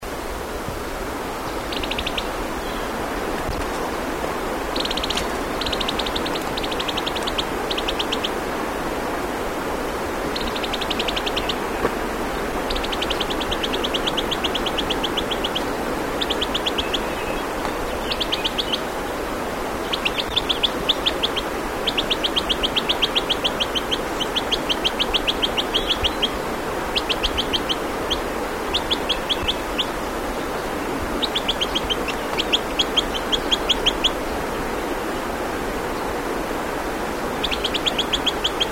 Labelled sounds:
White-throated Tyrannulet (Mecocerculus leucophrys)
- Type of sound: call
- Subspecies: leucophrys
- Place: La Rioja: Intihuasi, 3.4 km NW El Cantadero, Serranía de Velasco, Argentina
- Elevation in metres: 1130
- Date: 2019-10-30